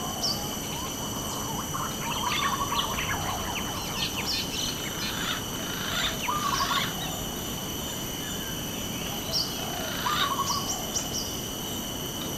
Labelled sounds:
Pink-necked Green Pigeon (Treron vernans)
- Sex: male
- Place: Singapore
- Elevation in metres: 0
- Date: 2021-05-03 08:22